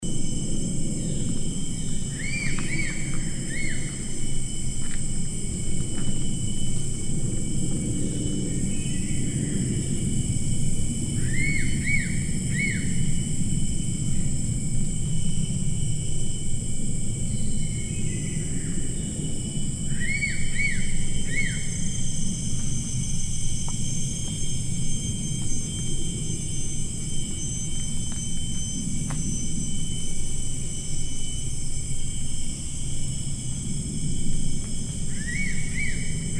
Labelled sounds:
Crested Serpent Eagle (Spilornis cheela)
- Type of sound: flight call
- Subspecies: malayensis
- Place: Sungai Menyala Forest Reserve, Negri Sembilan, Malaysia
- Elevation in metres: 30
- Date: 2011-10-24 09:20